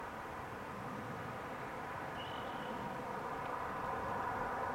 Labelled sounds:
Water Rail (Rallus aquaticus)
- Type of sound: nocturnal flight call
- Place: BARONVILLE Ma campagne (near Beauraing), Namur, Wallonie, Belgium
- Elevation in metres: 180
- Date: 2022-03-14 04:58
- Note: Tyto alba?